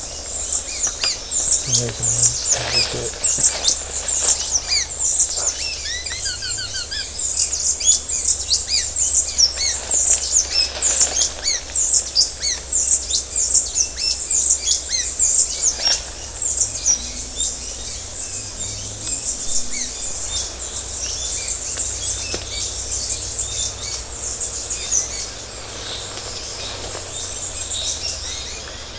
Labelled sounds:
Cinnamon-throated Hermit (Phaethornis nattereri)
- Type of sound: song
- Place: Bridalveil Falls, Chapada dos Guimaraes NP, Mato Grosso, Brazil
- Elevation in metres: 590
- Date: 1993-11-20
- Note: Several individuals